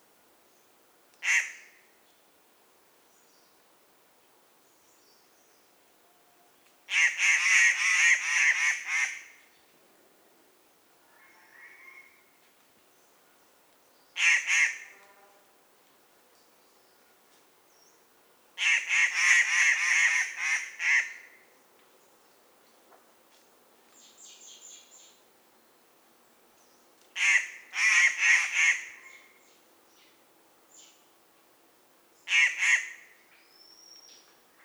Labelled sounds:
Grey Treepie (Dendrocitta formosae)
- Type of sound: call